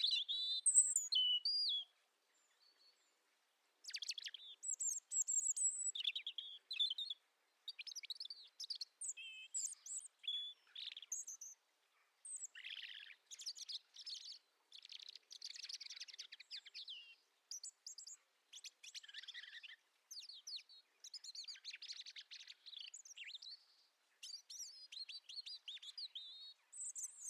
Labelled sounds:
European Robin (Erithacus rubecula)